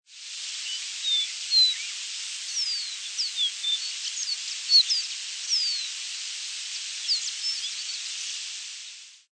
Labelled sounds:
Dark-throated Seedeater (Sporophila ruficollis)
- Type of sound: song
- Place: Buenos Aires, Argentina
- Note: verano From Birds Sounds of Southern South America by Lopez-Lanus (2008)